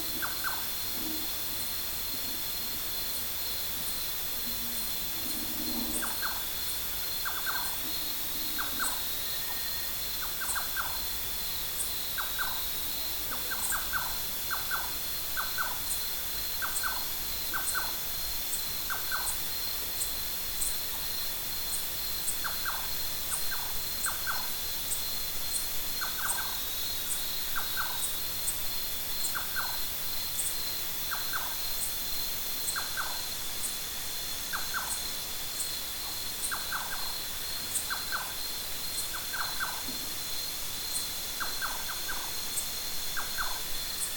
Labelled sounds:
Philippine Nightjar (Caprimulgus manillensis)
- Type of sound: call